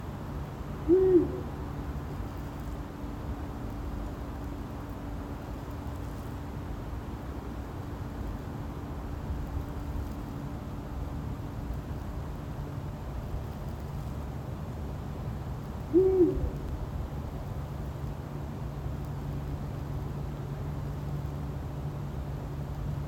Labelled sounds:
Eurasian Eagle-Owl (Bubo bubo)
- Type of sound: call
- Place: Langgewann, Heidelberg, Baden-Württemberg, DE, Germany
- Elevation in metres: 110
- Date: 2024-01-24 23:47